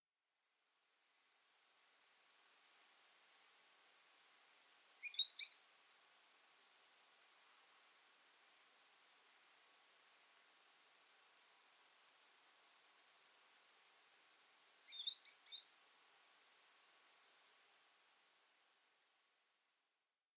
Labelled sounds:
Green Sandpiper (Tringa ochropus)
- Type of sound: flight call
- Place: Arnhem, Arnhem, Gelderland, Netherlands
- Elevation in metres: 10
- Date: 2017-08-18 03:20